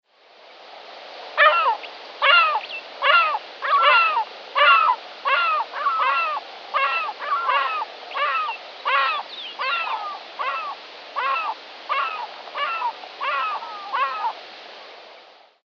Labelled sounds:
Kelp Gull (Larus dominicanus)
- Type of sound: song
- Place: Puerto Madryn, Chubut, Argentina
- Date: 2003-11-29